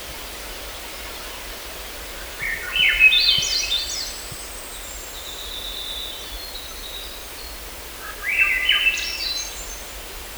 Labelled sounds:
Swainson's Thrush (Catharus ustulatus)
- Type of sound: song